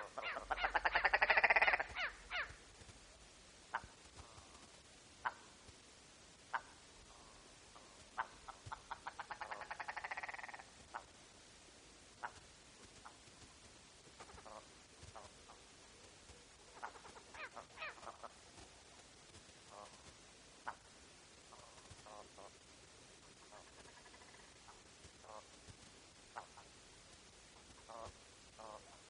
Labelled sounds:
Willow Ptarmigan (Lagopus lagopus)
- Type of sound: call